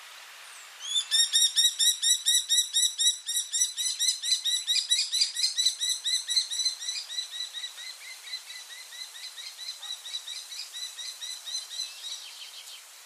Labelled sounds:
Common Kestrel (Falco tinnunculus)
- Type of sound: alarm call
- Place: Tréméven, Côtes-d'Armor, Bretagne, France
- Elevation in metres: 60
- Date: 2020-07-14 17:00